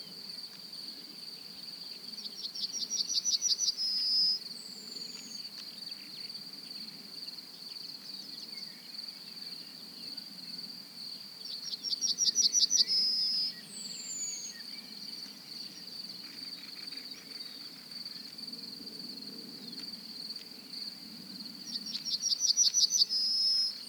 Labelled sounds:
Yellowhammer (Emberiza citrinella)
- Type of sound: song